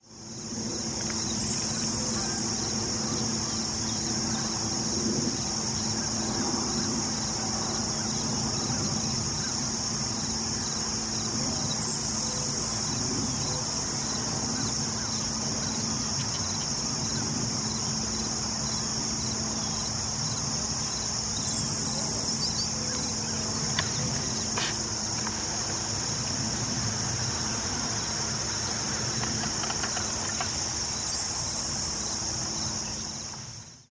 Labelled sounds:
Grasshopper Sparrow (Ammodramus savannarum)
- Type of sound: song
- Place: Skippack (near Schwenksville), Montgomery, Pennsylvania, United States
- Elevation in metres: 80
- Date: 2015-08-04 06:30